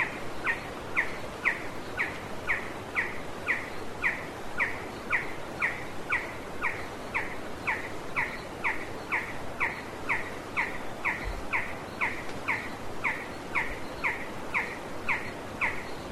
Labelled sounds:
Rufous-vented Tapaculo (Scytalopus femoralis)
- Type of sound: song